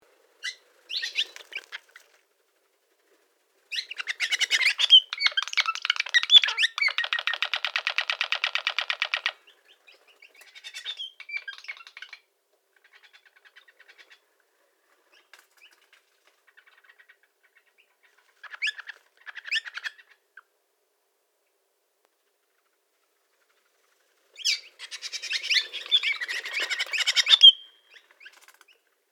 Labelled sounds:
Cave Swallow (Petrochelidon fulva)
- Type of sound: song
- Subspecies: pallida
- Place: Culberson County, Texas, United States
- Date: 2009-05-14 20:00
- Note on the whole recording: song given from a pair of birds as they flew back to their nest after being flushed off